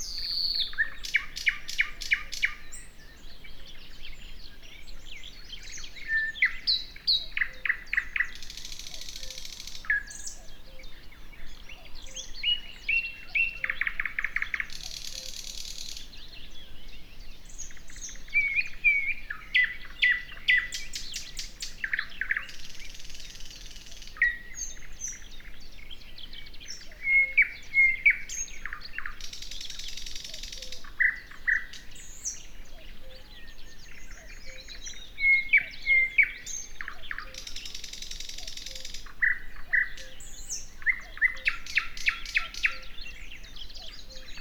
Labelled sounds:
Thrush Nightingale (Luscinia luscinia)
- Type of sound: song